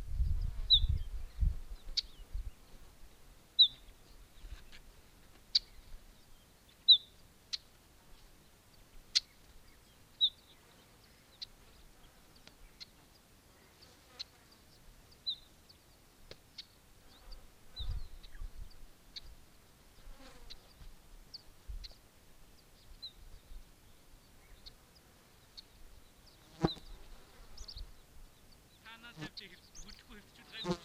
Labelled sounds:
White-throated Bush Chat (Saxicola insignis)
- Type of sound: alarm call